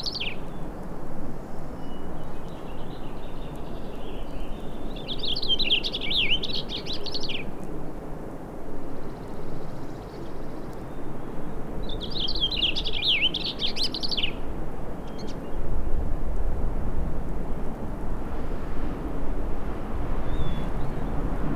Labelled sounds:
Cassin's Finch (Haemorhous cassinii)
- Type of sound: song